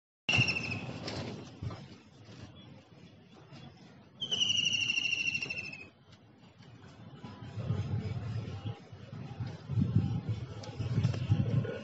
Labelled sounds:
White-throated Kingfisher (Halcyon smyrnensis)
- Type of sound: song
- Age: adult
- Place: Chennai, Tiruvallur, Tamil Nadu, India
- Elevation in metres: 0
- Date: 2021-12-27 17:00